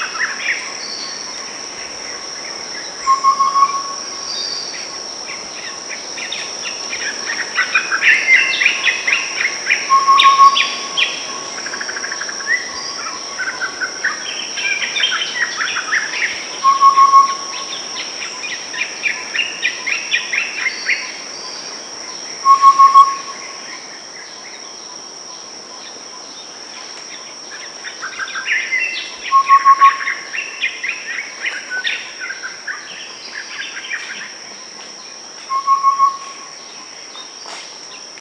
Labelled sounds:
Willard's Sooty Boubou (Laniarius willardi)
- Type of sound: song